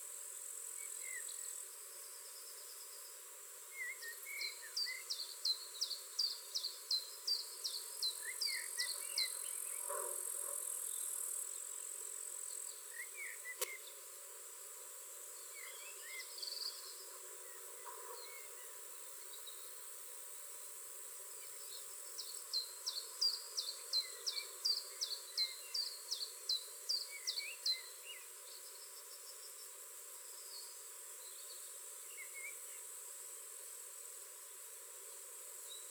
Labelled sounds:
Common Chiffchaff (Phylloscopus collybita)